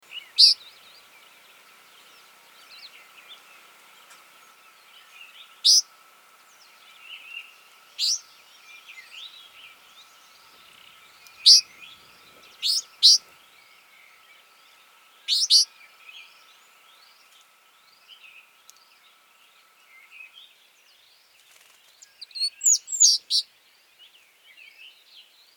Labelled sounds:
Baglafecht Weaver (Ploceus baglafecht)
- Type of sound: song
- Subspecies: reichenowi
- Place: Ngorongoro crater rim, picnic site, Arusha Region, Tanzania
- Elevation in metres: 2300
- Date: 2017-11-05 07:38